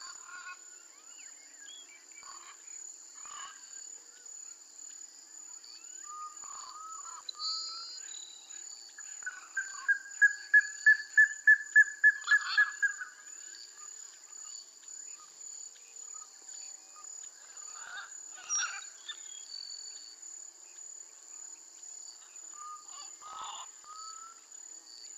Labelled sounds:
Plumbeous Ibis (Theristicus caerulescens)
- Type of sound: call